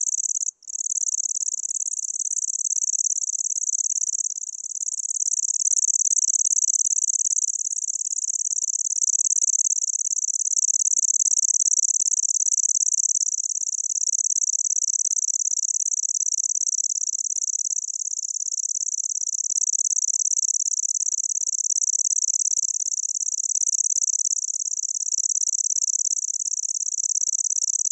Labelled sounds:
Lanceolated Warbler (Locustella lanceolata)
- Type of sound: song